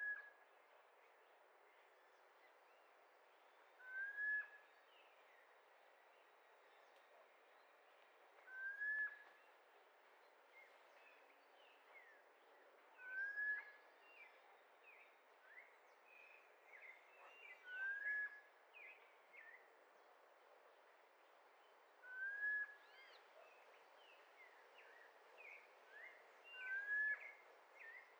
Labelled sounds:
Lesser Ground Cuckoo (Morococcyx erythropygus)
- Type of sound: call